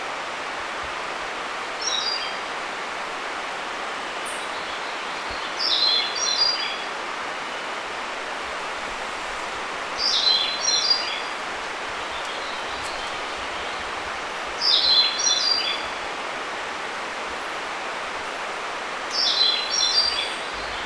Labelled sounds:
Black-headed Nightingale-Thrush (Catharus mexicanus)
- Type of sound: song